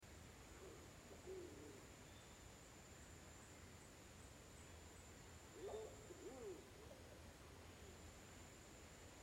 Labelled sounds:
Wompoo Fruit Dove (Ptilinopus magnificus)
- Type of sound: song
- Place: Lockhart River, Cook Shire, Queensland, Australia
- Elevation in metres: 40
- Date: 2022-09-26 06:45